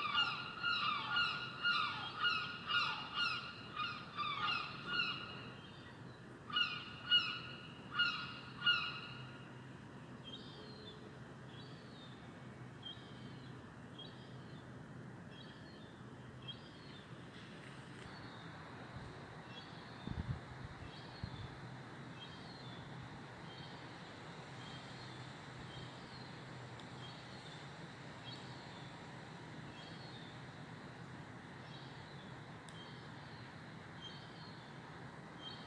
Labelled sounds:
European Herring Gull (Larus argentatus)
- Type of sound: alarm call